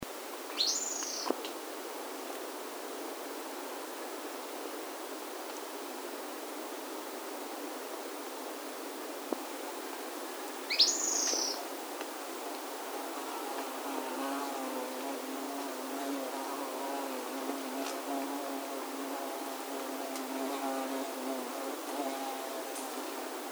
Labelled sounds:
Yellow-bellied Chat-Tyrant (Silvicultrix diadema)
- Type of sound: call
- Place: West slope Cerro Huicsacunga, Amazonas dept., Peru
- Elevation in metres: 2500
- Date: 2008-07-13 12:00